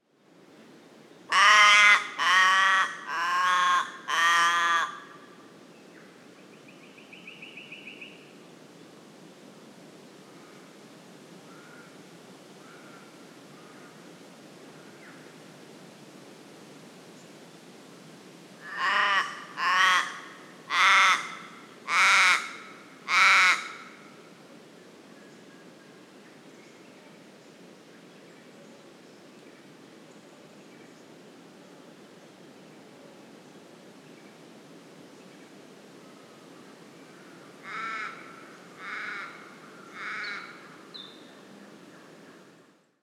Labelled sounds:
Forest Raven (Corvus tasmanicus)
- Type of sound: call
- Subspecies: boreus
- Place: New England National Park, New South Wales, Australia
- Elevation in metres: 1400
- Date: 2016-07-19 07:30